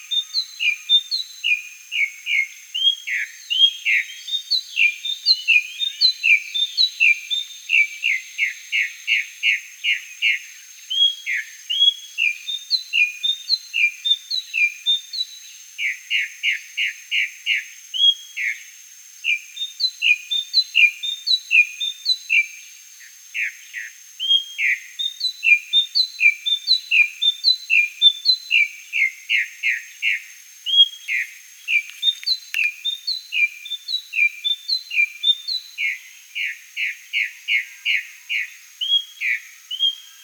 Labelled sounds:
Rüppell's Robin-Chat (Cossypha semirufa)
- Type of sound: song